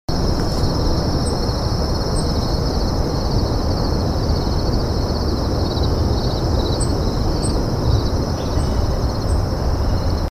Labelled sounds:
Cape May Warbler (Setophaga tigrina)
- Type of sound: flight call
- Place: Palmyra, NJ, United States
- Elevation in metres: 10
- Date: 2006-09-29